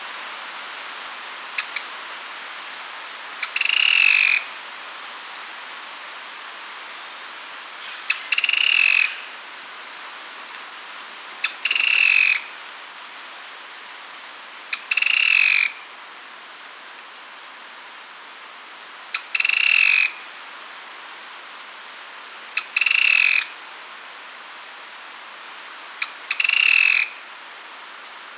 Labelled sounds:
Snethlage's Tody-Tyrant (Hemitriccus minor)